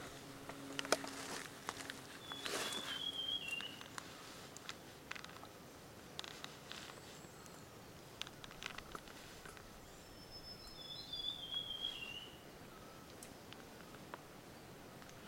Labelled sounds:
Grey Sibia (Heterophasia gracilis)
- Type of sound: song
- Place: Fakim, Kiphire, Nagaland, India
- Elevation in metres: 1900
- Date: 2016-04-30 06:15